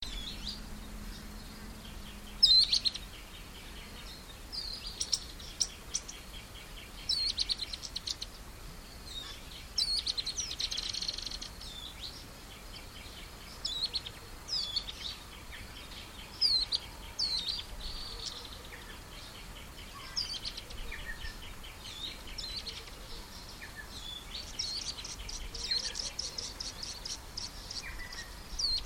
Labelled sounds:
White-backed Mousebird (Colius colius)
- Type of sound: call
- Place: Camdeboo Local Municipality (near Adendorp), Western District, Eastern Cape, South Africa
- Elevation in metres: 700
- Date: 2020-03-25 09:00